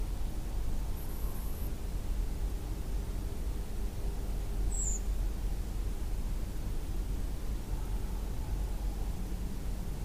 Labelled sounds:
Redwing (Turdus iliacus)
- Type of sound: nocturnal flight call
- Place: Nieuwvliet, Sluis, Zeeland, Netherlands
- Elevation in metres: 0
- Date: 2021-10-27 21:00